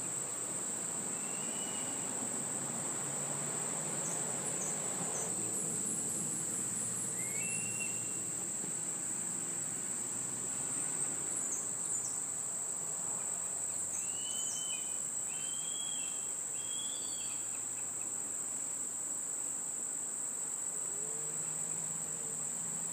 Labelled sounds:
Red-tailed Hawk (Buteo jamaicensis)
- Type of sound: flight call